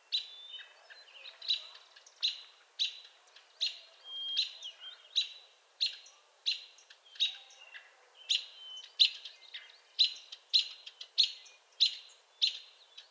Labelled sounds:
American Robin (Turdus migratorius)
- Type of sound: call